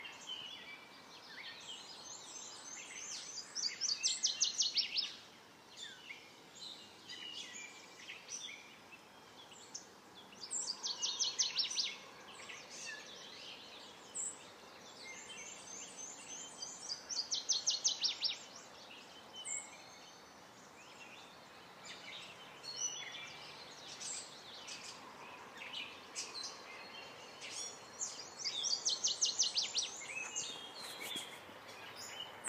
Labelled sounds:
Northern Waterthrush (Parkesia noveboracensis)
- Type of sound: song
- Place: Bedford, Middlesex County, Massachusetts, United States
- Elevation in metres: 40
- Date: 2014-05-12 06:30
- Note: Singing from low swampy area next to Hanscom Massport Trail on Bedford/Concord line. Recorded after large migrant arrival overnight